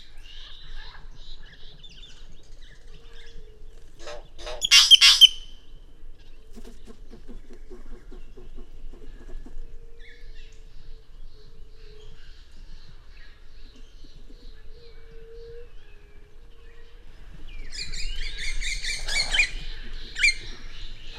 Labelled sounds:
Mexican Cacique (Cassiculus melanicterus)